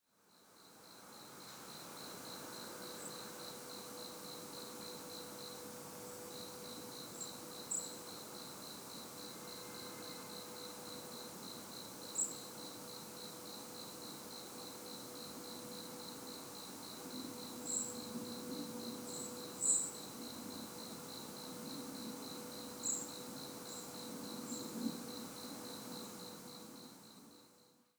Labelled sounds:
Pale Thrush (Turdus pallidus)
- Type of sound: call, nocturnal flight call
- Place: Tianlin Community, Shanghai, China
- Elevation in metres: 10
- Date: 2022-11-12 03:45